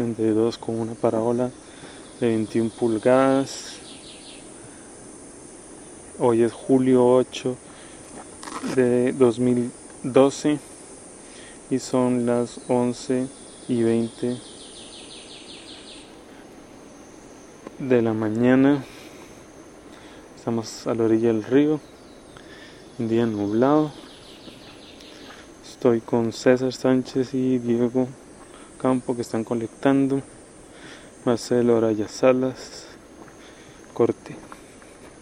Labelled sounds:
Buff-rumped Warbler (Myiothlypis fulvicauda)